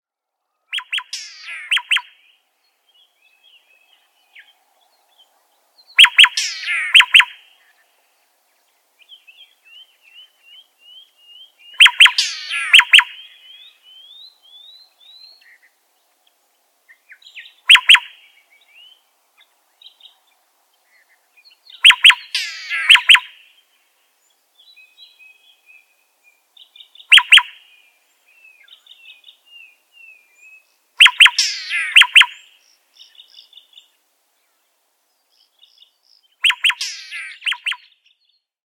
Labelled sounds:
Crimson-breasted Shrike (Laniarius atrococcineus)
- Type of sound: call
- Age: adult
- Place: City of Matlosana (near Klerksdorp), Southern DC, North West, South Africa
- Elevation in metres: 1400
- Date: 2021-05-02 07:30
- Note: Calling from thorn tree